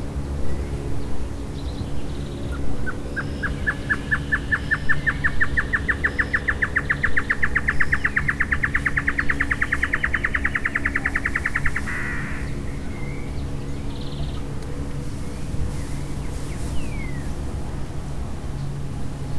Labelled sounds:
Great Antshrike (Taraba major)
- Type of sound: song